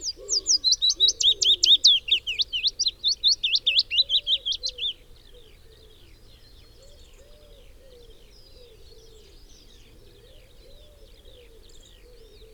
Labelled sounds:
Willow Warbler (Phylloscopus trochilus)